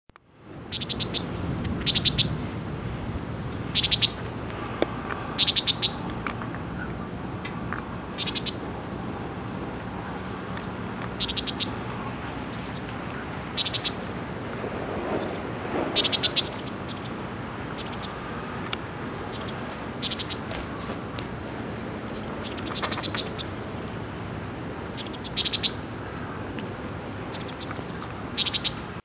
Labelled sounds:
Antillean Nighthawk (Chordeiles gundlachii)
- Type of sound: flight call
- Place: La Habana, Playa, La Habana, Cuba
- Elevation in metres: 0
- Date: 2016-06-22 20:30